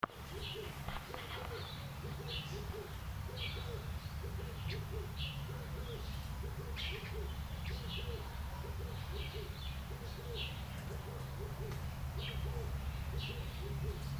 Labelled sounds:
Red-eyed Dove (Streptopelia semitorquata)
- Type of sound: call
- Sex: male
- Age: adult
- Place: Garden in Marianna ave, Centurion, Gauteng, South Africa
- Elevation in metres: 1400
- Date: 2020-12-19 08:00